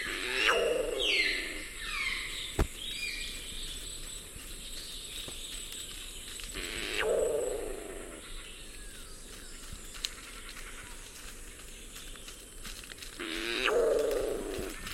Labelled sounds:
Giant Coua (Coua gigas)
- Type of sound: call
- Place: Tsingy de Bemaraha, Madagascar
- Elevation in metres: 340
- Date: 2017-11-02 09:30